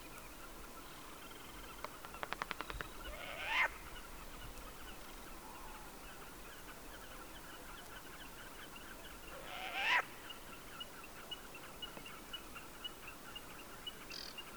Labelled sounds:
Short-eared Owl (Asio flammeus)
- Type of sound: call, flight call
- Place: Biebrza, Bagno Ławki (Ławki Swamp), Lower Biebrza Basin, Długa Luka, Poland
- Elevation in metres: 100
- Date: 2015-05-24 21:30